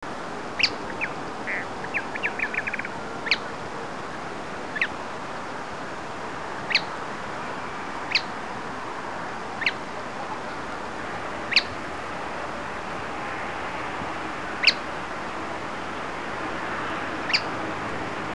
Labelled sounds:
Many-colored Rush Tyrant (Tachuris rubrigastra)
- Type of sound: call, song
- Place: Huacarpay lake and wetlands - Cusco, Peru
- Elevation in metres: 3080
- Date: 2008-07-29 07:00